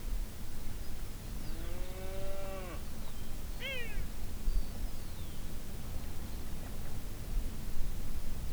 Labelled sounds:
Short-eared Owl (Asio flammeus)
- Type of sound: flight call
- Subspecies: bogotensis
- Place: Calacali, 1.5Km desde la "Y a Moraspungo, Hacienda grande Amarilla, Ecuador
- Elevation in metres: 3000
- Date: 2023-08-10 17:22